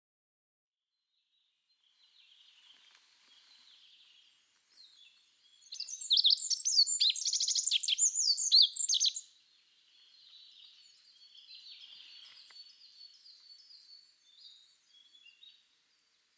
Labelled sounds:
Olive-backed Pipit (Anthus hodgsoni)
- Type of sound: song
- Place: Mount Fuji east side, Japan
- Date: 2015-05-20 6:30